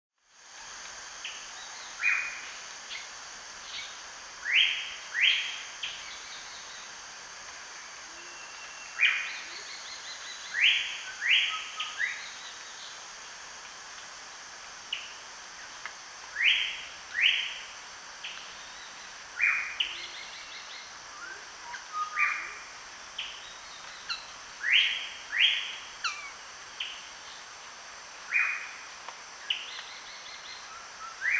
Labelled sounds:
Northern Variable Pitohui (Pitohui kirhocephalus)
- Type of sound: call
- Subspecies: senex
- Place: Binai River, West Sepik Province, Papua New Guinea
- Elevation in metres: 525
- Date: 2010-02-21 12:10
- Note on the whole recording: Call variation with notes from dawn song